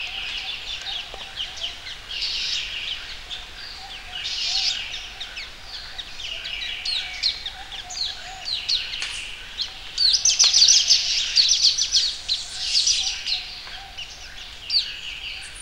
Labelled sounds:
Dot-winged Antwren (Microrhopias quixensis)
- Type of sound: call
- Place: Bonampak, Chiapas, Mexico
- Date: 2003-04-10 10:30
- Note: ID certainty 100%. (Archiv. tape 165 side A track 10 seq. A)